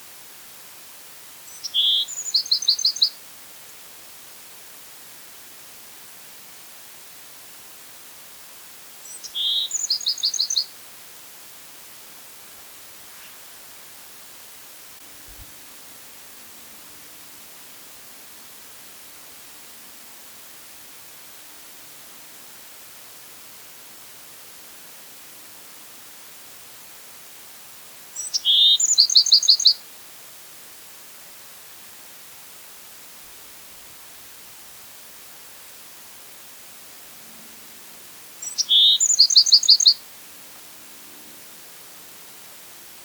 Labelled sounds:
Bewick's Wren (Thryomanes bewickii)
- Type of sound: call